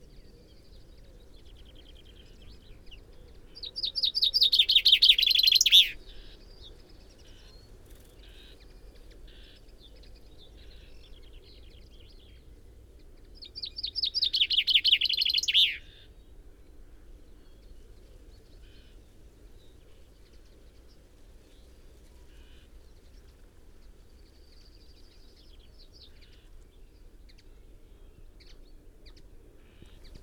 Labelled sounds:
Common Chaffinch (Fringilla coelebs)
- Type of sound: song